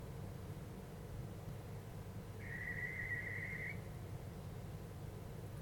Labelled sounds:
Western Barn Owl (Tyto alba)
- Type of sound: song
- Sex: male
- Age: adult
- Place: Montpellier, Hérault, Occitanie, France
- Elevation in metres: 40
- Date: 2020-04-08 23:46